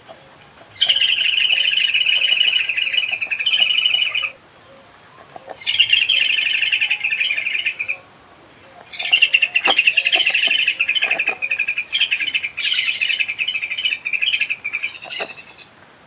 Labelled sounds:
Russet-crowned Crake (Rufirallus viridis)
- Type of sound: song
- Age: adult
- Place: Piscicultura - Goiânia, Goiânia, Goiás, Brazil
- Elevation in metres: 700
- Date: 2022-04-03 7:33